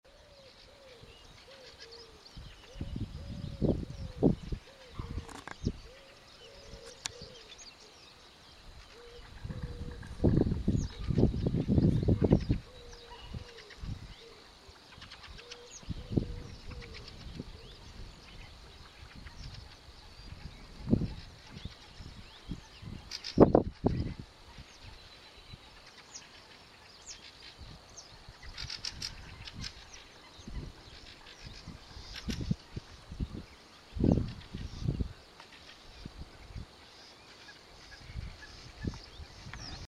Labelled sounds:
Fieldfare (Turdus pilaris)
- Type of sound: song
- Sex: male
- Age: adult
- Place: Toky, Pidvolochys'kyi district, Ternopil's'ka oblast, Ukraine
- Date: 2021-05-02 19:20